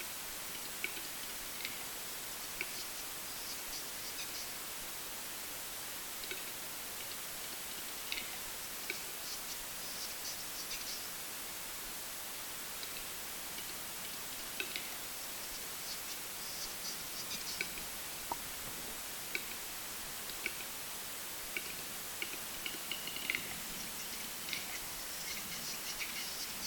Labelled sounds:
Western Capercaillie (Tetrao urogallus)
- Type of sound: lekking